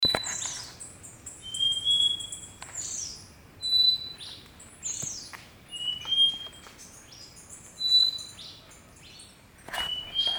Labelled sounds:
Slaty-backed Nightingale-Thrush (Catharus fuscater)
- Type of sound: song
- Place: P.N. Guaramacal, Boconó, Trujillo, Venezuela
- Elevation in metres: 2000
- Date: 2019-05-04 07:08
- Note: Al inicio de la grabacion aparece la Catharus dryas pero luego hay varias que no logro identificar, las cuales deben ser incluidas en Global Big Day